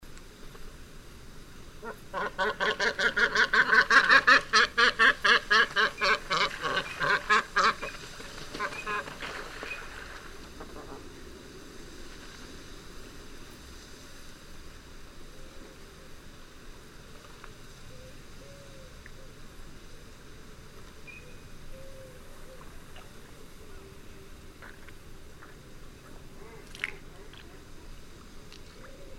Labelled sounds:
Great Cormorant (Phalacrocorax carbo)
- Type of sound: call
- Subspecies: sinensis
- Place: Estany d'Ivars-Vilasana, El Pla d'Urgell, Catalunya, Spain
- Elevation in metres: 240
- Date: 2023-01-27 16:15
- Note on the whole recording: Birds perched at a roost. Calls when a bird arrives. Windy